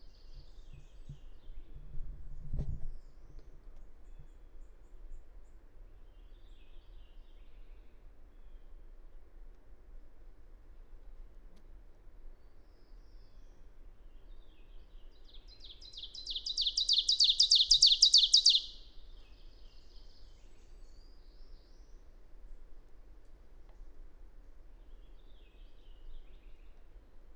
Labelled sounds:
Ovenbird (Seiurus aurocapilla)
- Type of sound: song